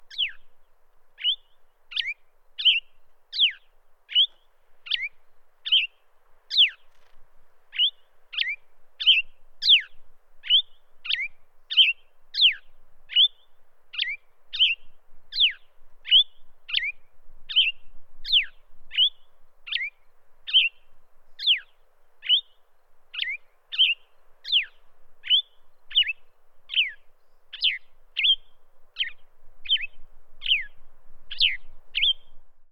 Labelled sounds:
Grey Vireo (Vireo vicinior)
- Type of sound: song
- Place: Hanging Flume, Dolores River, Montrose County, Colorado, United States
- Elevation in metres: 1450
- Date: 2008-05-23 15:16
- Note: After playback. Coordinates may be off somewhat. Locality is 2 km S Hanging Flume roadside monument